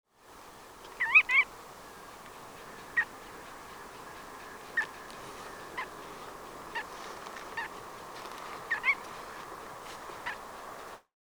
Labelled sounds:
Red Knot (Calidris canutus)
- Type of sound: flight call
- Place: Vlieland, Vlieland, Friesland, Netherlands
- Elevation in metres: 0
- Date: 2015-10-10 09:30
- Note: Bird flying overhead